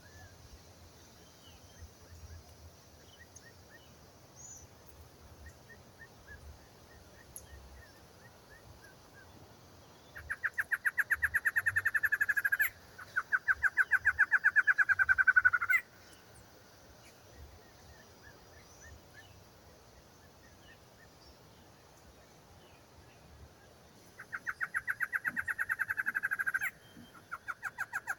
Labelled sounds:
Barred Antshrike (Thamnophilus doliatus)
- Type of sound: song